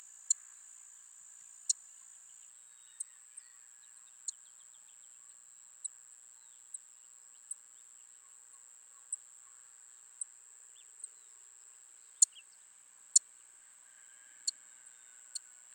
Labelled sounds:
Striped Sparrow (Oriturus superciliosus)
- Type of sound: call
- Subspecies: superciliosus
- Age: adult
- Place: Toluca de Lerdo, Toluca, Estado de México, Mexico
- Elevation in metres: 2700
- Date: 2021-07-12 10:30